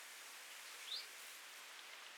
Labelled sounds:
Common Rosefinch (Carpodacus erythrinus)
- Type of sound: call
- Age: juvenile
- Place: Île-de-Sein, Finistère, Bretagne, France
- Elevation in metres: 0
- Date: 2021-09-28 10:00